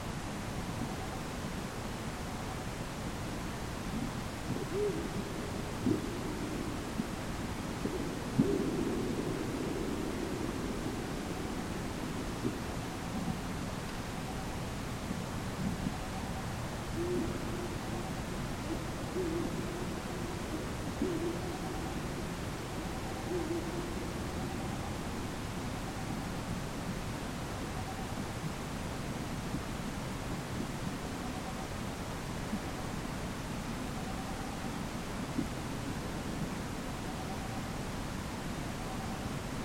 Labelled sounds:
Ural Owl (Strix uralensis)
- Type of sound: song
- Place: Södra Flänningen, N om Östervåla, Uppland, Sweden
- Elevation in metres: 70
- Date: 2018-03-26 20:30
- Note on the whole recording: Regular song type 00:04, 00:16, 00:57, 01:57, less common Great gray owl (Strix nebulosa) like song type 01:36, 01:49, 02:00